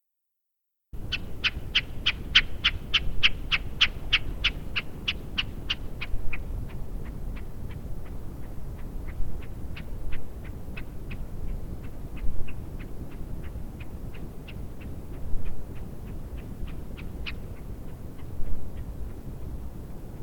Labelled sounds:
Fuegian Snipe (Gallinago stricklandii)
- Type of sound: nocturnal flight call
- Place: Punta Arenas, Magallanes Province, Magallanes and Chilean Antarctica, Chile
- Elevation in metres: 55
- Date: 2021-11-01 22:00
- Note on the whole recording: Observed starting aerial display at dusk, the display goes on for more than an hour